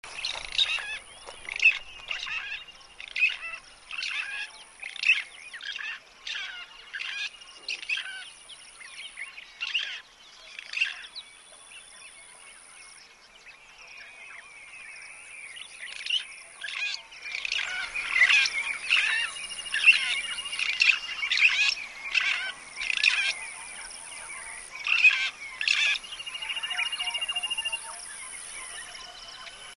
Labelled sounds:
Grey-backed Fiscal (Lanius excubitoroides)
- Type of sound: song
- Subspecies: boehmi
- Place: potato farmlands NW of Lk Mburo NP, Uganda
- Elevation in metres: 1320
- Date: 2015-09-12 12:35